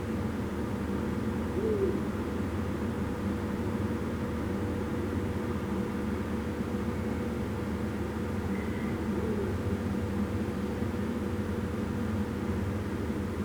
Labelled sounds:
Eurasian Eagle-Owl (Bubo bubo)
- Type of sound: song